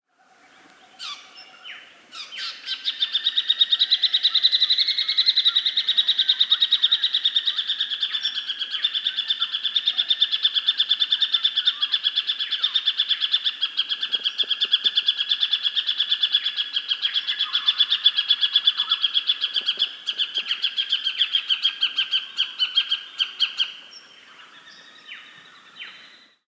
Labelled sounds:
White-plumed Honeyeater (Ptilotula penicillata)
- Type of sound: alarm call
- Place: The Pilliga, New South Wales, Australia
- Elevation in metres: 320
- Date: 2020-06-28 07:00